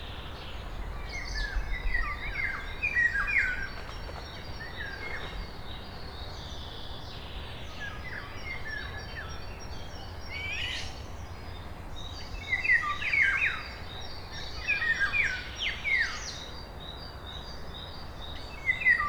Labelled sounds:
Eurasian Golden Oriole (Oriolus oriolus)